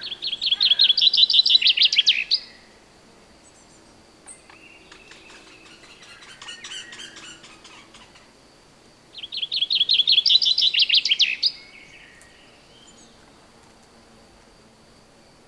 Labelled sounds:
Common Chaffinch (Fringilla coelebs)
- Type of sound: song